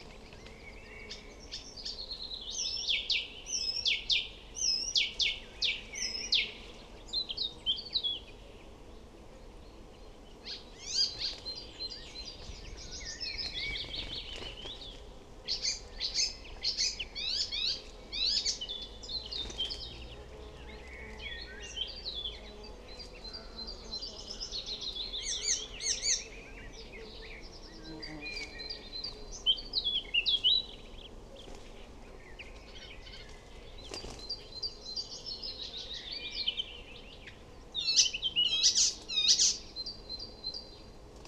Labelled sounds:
Icterine Warbler (Hippolais icterina)
- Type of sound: song